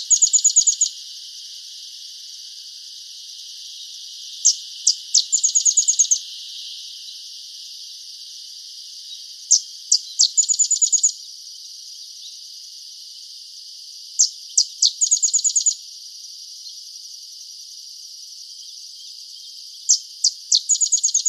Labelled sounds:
Sedge Wren (Cistothorus stellaris)
- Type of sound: song